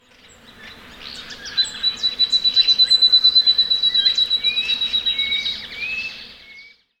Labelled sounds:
Eastern Spinebill (Acanthorhynchus tenuirostris)
- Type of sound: song
- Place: Capertee River, NSW, Australia
- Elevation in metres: 320
- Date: 2013-11-21 10:00